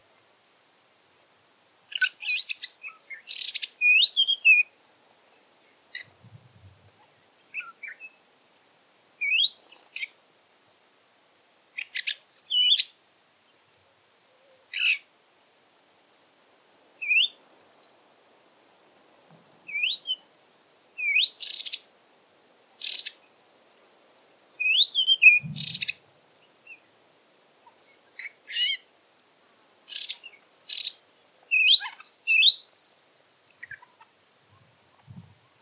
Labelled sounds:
Fiscal Flycatcher (Melaenornis silens)
- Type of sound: song, thunder in the background
- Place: City of Matlosana (near Hartbeesfontein), Southern DC, North West, South Africa
- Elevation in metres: 1400
- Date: 2021-03-21 16:30